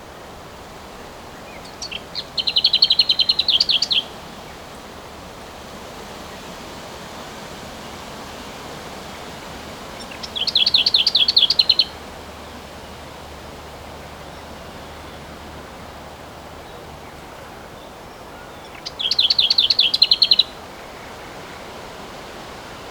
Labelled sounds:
Lesser Whitethroat (Curruca curruca)
- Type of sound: song